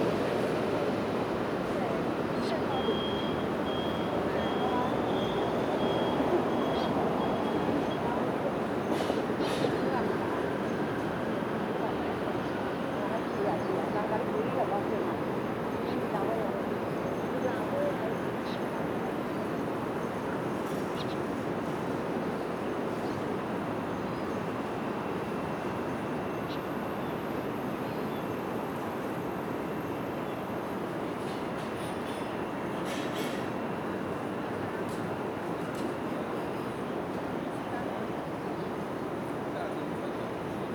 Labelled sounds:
Eurasian Tree Sparrow (Passer montanus)
- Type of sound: call